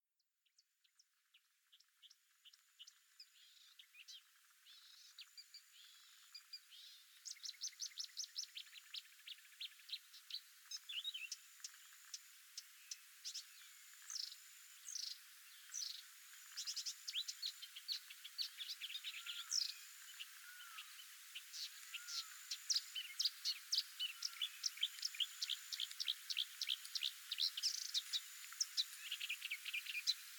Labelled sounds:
Marsh Warbler (Acrocephalus palustris)
- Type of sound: song
- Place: Vigonza, Provincia di Padova, Veneto, Italy
- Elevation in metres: 10
- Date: 2017-07-08 07:00